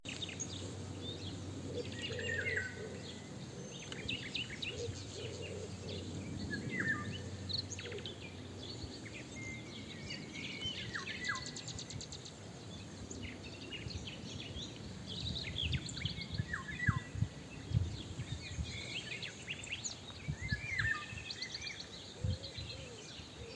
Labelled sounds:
Eurasian Golden Oriole (Oriolus oriolus)
- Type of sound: song
- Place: Soto del Real - Reserva de la biosfera Cuencas altas de los ríos Manzanares, Lozoya y Guadarrama, Spain
- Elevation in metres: 900
- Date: 2020-05-06 9:46